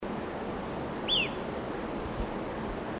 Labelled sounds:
Pale-edged Flycatcher (Myiarchus cephalotes)
- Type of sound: call
- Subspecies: cephalotes
- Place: Reserva Acaime, vereda Quindio, Quindio, Colombia
- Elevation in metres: 2700
- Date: 1998-12-13 07:40